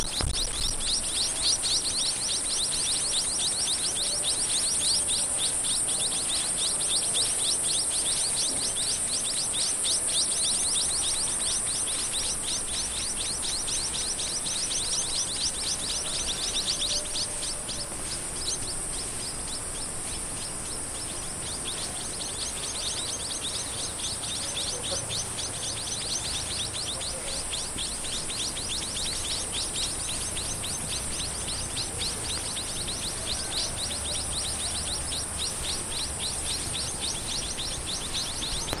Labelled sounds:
Javan Munia (Lonchura leucogastroides)
- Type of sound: call
- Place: Cibodas Botanical Gardens, Java, Indonesia
- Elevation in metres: 1100
- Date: 2014-10-02 08:30